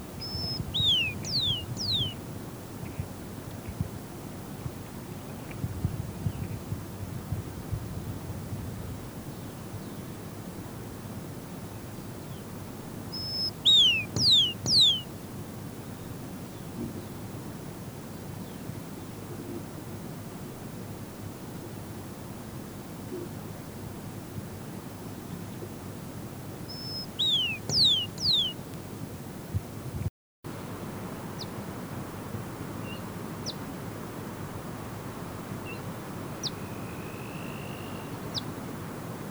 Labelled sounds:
Rufous-collared Sparrow (Zonotrichia capensis)